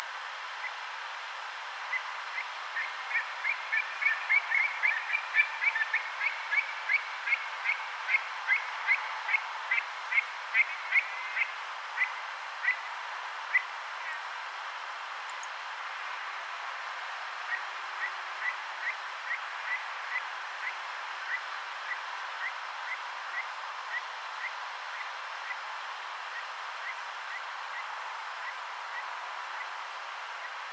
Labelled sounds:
Pied Avocet (Recurvirostra avosetta)
- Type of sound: nocturnal flight call
- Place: Bremerhaven, Bremen, Germany
- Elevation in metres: 10
- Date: 2022-05-03 01:30